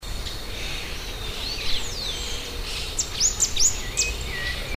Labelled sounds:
Blue-and-yellow Tanager (Rauenia bonariensis)
- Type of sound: song
- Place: Camino de acceso a estancia Virocay (Ruta 174), Argentina
- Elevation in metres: 75
- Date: 2011-11-23